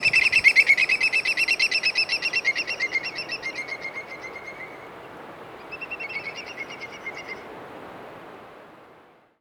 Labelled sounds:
Eurasian Whimbrel (Numenius phaeopus)
- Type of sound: flight call
- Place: Salinas da Ribeira do Almargem, Tavira, Faro, Portugal
- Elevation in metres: 0
- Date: 2022-07-31 07:47